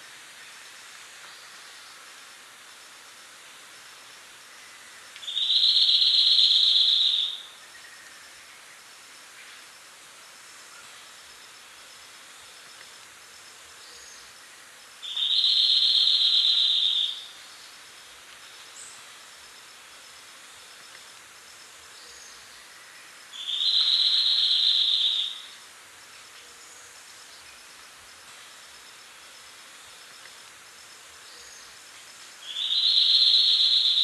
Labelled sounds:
Scalloped Antbird (Myrmoderus ruficauda)